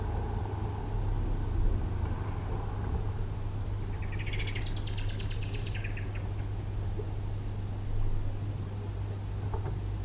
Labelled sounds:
Common Blackbird (Turdus merula)
- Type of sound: alarm call
- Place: Roosendaal, Roosendaal, Noord-Brabant, Netherlands
- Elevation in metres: 10
- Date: 2020-09-01 20:48